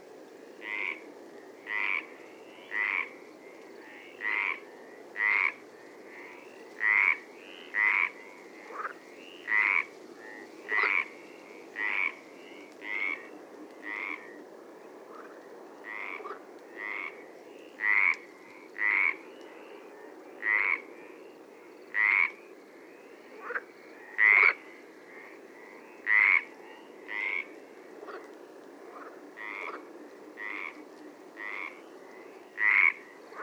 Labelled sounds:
Mediterranean Tree Frog (Hyla meridionalis)
- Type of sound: advertisement call
- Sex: male
- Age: adult
- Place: Arrondissement des Sables-d'Olonne (near La Barre-de-Monts), Vendée, Pays de la Loire, Coëf Gobin, France
- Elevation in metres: 0
- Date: 2022-04-21 21:49